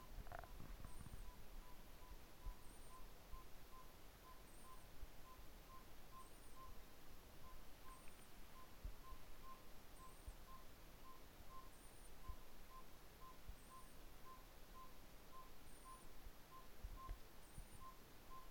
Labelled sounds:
Mountain Pygmy Owl (Glaucidium gnoma)
- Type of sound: call, song
- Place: Arizona (near Green Valley), Pima County, Arizona, United States
- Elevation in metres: 1500
- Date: 2017-02-04 19:16
- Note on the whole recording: One bird tooting. A high pitched seet, which may or may not be a bird is audible the background. This recording was originally uploaded as Northern Saw-whet Owl. I requested comments on the identification in the forum, and, based on those comments, revised the identification to Mountain Pygmy Owl